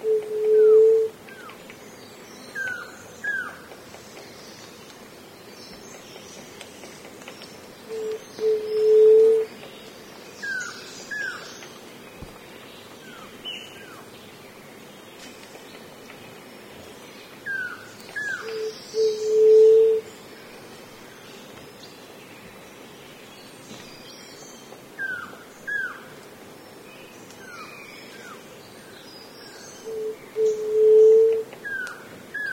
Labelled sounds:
White-tipped Dove (Leptotila verreauxi)
- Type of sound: song